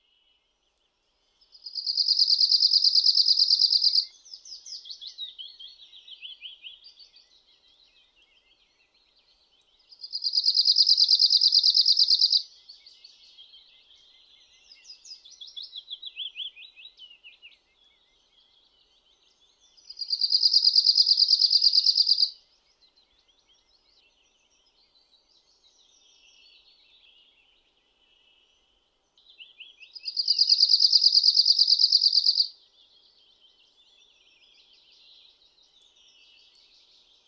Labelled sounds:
Arctic Warbler (Phylloscopus borealis)
- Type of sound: song
- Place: Tjulträsk, Sorsele Municipality, Västerbotten County, Sweden
- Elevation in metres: 550
- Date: 2023-06-29 02:30